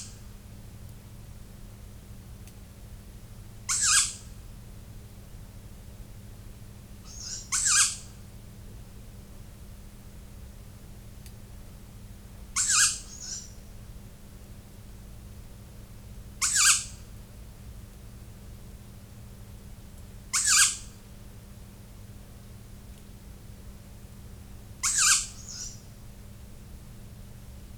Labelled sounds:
Tawny Owl (Strix aluco)
- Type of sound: begging call